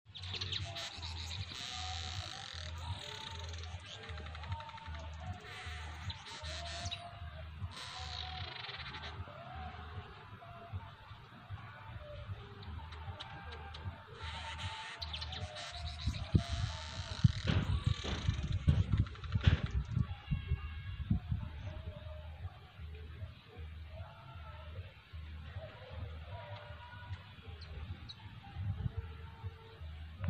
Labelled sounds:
Vitelline Masked Weaver (Ploceus vitellinus)
- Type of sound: song
- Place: Mandegee farm, oloitoktok, Kenya
- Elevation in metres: 1500
- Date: 2020-11-08 11:24